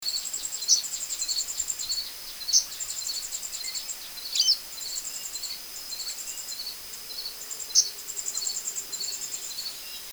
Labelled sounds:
White-tailed Blue Flycatcher (Elminia albicauda)
- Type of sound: call
- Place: Dzalamyama - s of lodge nr dambo, Central Region, Malawi
- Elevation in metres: 1200
- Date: 2015-12-14 06:46